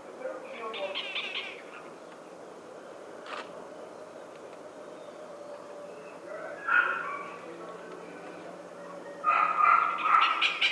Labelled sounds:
White-fronted Amazon (Amazona albifrons)